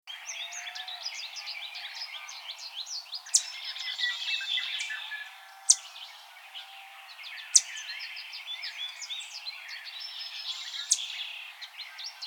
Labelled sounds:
American Yellow Warbler (Setophaga aestiva)
- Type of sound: call
- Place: Tamarack Ranch SWA, Logan Co., Colorado, United States
- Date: 2007-05-24 08:00